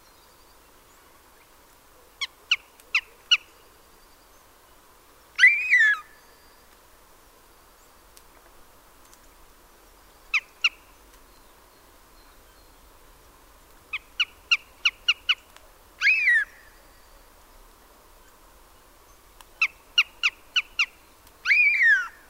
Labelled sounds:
Eurasian Jay (Garrulus glandarius)
- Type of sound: call